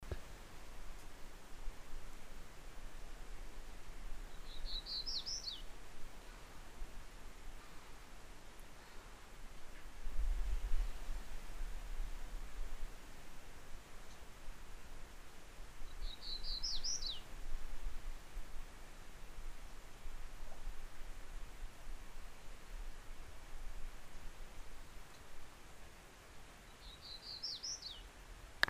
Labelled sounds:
Black-throated Grey Warbler (Setophaga nigrescens)
- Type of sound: song
- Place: Garden Canyon, Fort Huachuca, Arizona, United States
- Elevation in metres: 1500
- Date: 2017-04-07 06:30